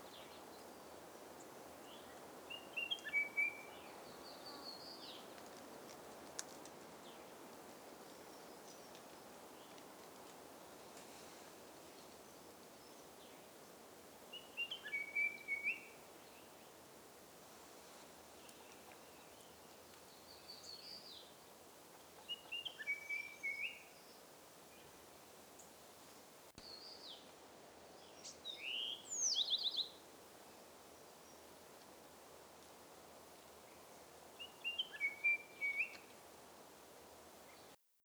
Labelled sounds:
Scott's Oriole (Icterus parisorum)
- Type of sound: song